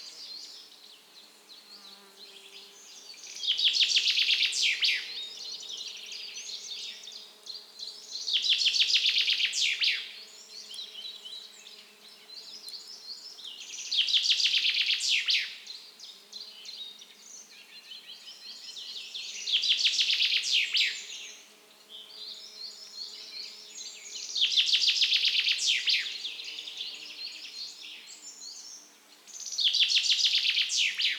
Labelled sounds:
Common Chaffinch (Fringilla coelebs)
- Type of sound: song